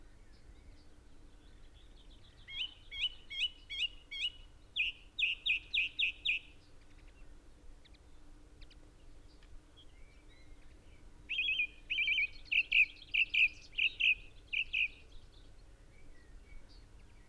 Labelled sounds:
Song Thrush (Turdus philomelos)
- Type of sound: song
- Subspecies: clarkei
- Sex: male
- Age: adult
- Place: Ryedale District, (near Helperthorpe), North Yorkshire, England, United Kingdom
- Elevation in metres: 80
- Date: 2021-05-08 05:53